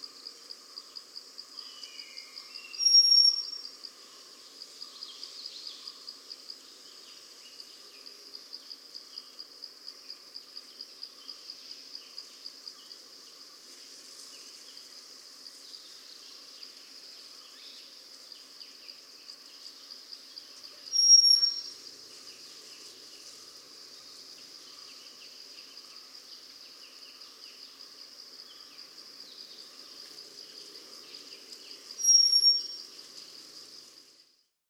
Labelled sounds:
Malabar Whistling Thrush (Myophonus horsfieldii)
- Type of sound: call